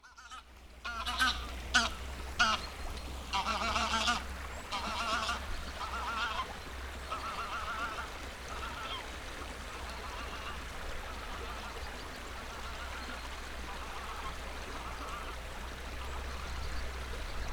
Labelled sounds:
Greylag Goose (Anser anser)
- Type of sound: flight call
- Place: Dervaig, Argyll and Bute, Scotland, United Kingdom
- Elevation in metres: 0
- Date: 2013-04-19 19:29
- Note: Greylag flight call ... not filtered ... parabolic ... bird flying in